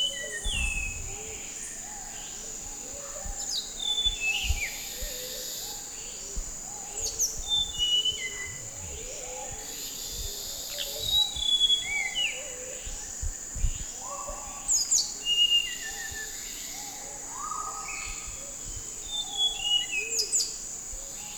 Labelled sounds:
Sulawesi Blue Flycatcher (Cyornis omissus)
- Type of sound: song